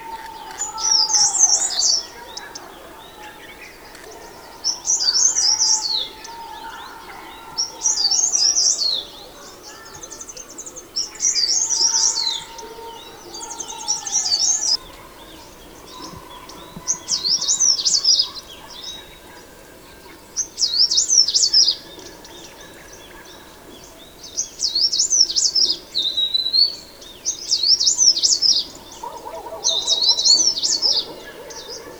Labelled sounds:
Grey-hooded Warbler (Phylloscopus xanthoschistos)
- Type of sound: song